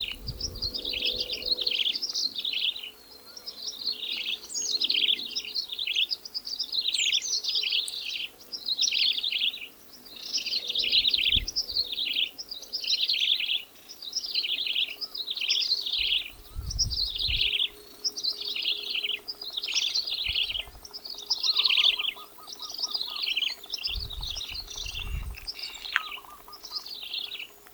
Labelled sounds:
Yellow-bellied Prinia (Prinia flaviventris)
- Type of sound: song
- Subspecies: delacouri
- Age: adult
- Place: Lam Toiting (near Bangkok), Nong Chok, Bangkok, Thailand
- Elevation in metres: 0
- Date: 2023-12-09 09:54